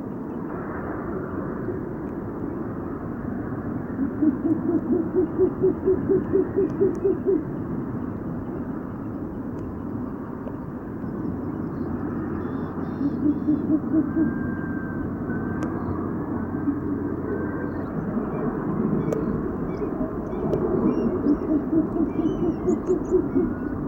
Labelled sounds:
Short-eared Owl (Asio flammeus)
- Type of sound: song